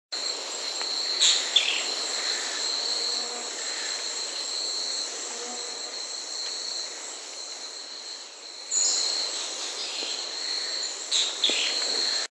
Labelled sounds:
Golden-headed Manakin (Ceratopipra erythrocephala)
- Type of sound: call
- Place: San Martín de Amacayacu, Colombia
- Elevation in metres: 80
- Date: 1997-07-20 00:00